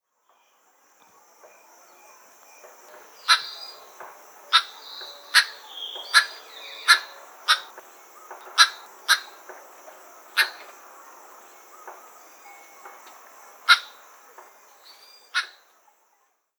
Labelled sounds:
Green Wood Hoopoe (Phoeniculus purpureus)
- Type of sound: call
- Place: Abca's Creek Lodge, Kassagne, Foni Bintang Karenal, Gambia
- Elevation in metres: 10
- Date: 2020-02-11 20:19